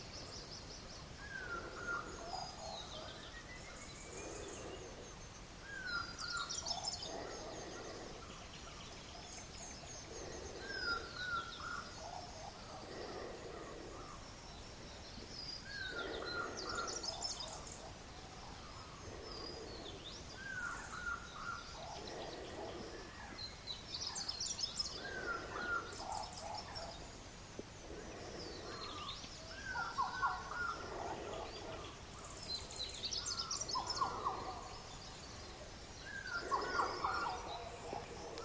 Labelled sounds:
Running Coua (Coua cursor)
- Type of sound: call